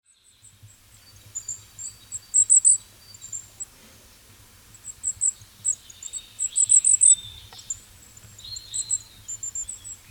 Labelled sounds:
Common Firecrest (Regulus ignicapilla)
- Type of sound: call, song
- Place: Juanar, Sierra de las Nieves (near Ojén), Málaga, Andalusia, Spain
- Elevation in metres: 850
- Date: 2006-04-23 14:00